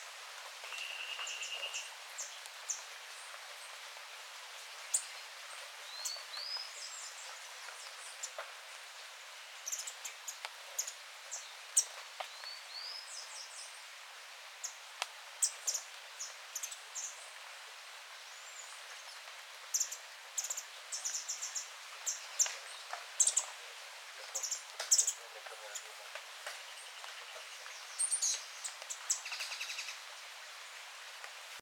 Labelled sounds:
Handsome Flycatcher (Nephelomyias pulcher)
- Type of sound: call